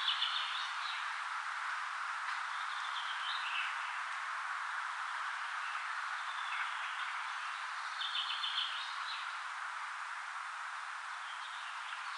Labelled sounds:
Common Chaffinch (Fringilla coelebs)
- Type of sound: song